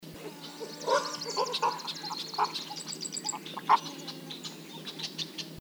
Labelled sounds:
Black-crowned Night Heron (Nycticorax nycticorax)
- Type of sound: flight call
- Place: Baie-du-Febvre, Nicolet-Yamaska, Québec, Canada
- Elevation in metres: 10
- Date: 2015-07-04 07:19
- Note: Habitat: marsh, shrubland, field